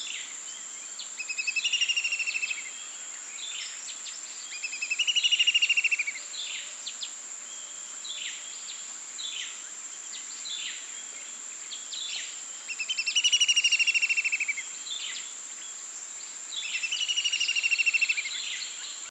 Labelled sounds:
White-throated Kingfisher (Halcyon smyrnensis)
- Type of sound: song